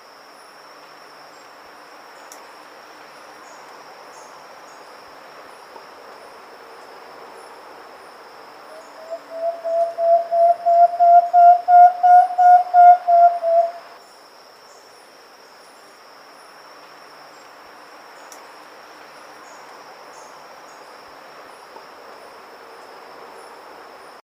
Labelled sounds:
Plain-backed Antpitta (Grallaria haplonota)
- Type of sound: song